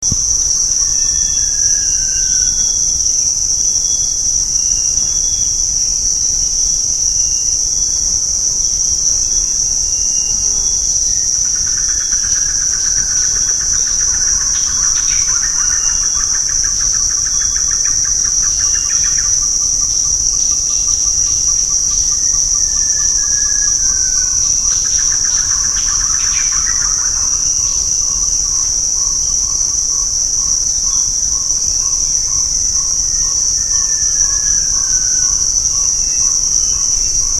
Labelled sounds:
Red-tailed Bristlebill (Bleda syndactylus)
- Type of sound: song
- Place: hrs Kenya Kakamega Forest Reserve
- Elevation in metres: 1600
- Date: 2012-04-07 11:20